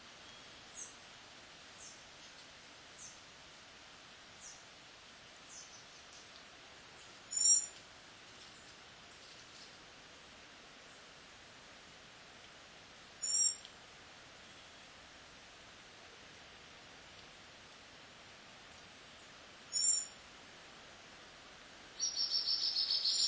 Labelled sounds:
Black-backed Tanager (Stilpnia peruviana)